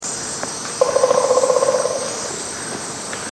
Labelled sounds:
Lineated Woodpecker (Dryocopus lineatus)
- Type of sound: drumming
- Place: Limbo Hunt Club Plot, Pipeline Road (Camino del Oleoducto); Colon Province, Republic of Panama, Panama
- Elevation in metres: 140
- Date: 2012-08-08 10:00